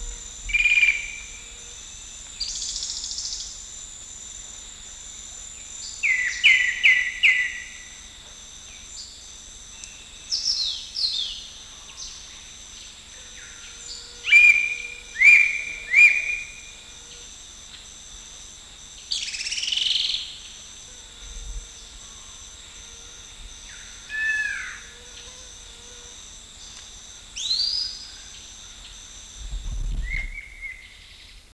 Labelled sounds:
Lawrence's Thrush (Turdus lawrencii)
- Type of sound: song